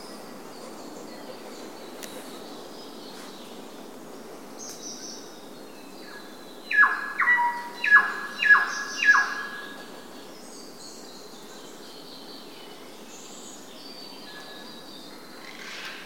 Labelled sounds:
New Zealand Bellbird (Anthornis melanura)
- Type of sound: song